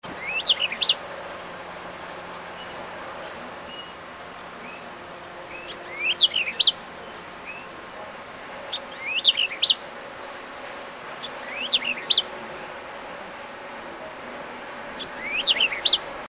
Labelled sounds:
White-eyed Vireo (Vireo griseus)
- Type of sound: song
- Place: Finca Las Nubes, Guatemala
- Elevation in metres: 1200
- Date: 2013-03-07 11:00
- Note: Bird singing in a pine outside the lodge